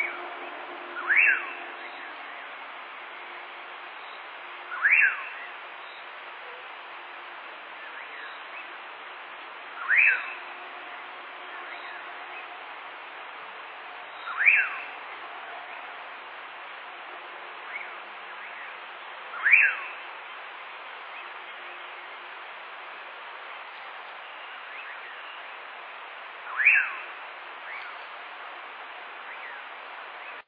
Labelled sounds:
Pauraque (Nyctidromus albicollis)
- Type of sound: song